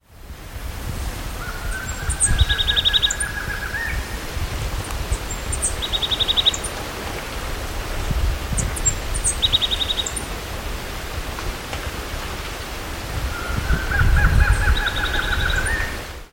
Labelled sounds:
Streak-backed Antshrike (Thamnophilus insignis)
- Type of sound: song
- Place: La Escalera, Bolívar, Venezuela
- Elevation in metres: 1400
- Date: 2015-02-11 06:30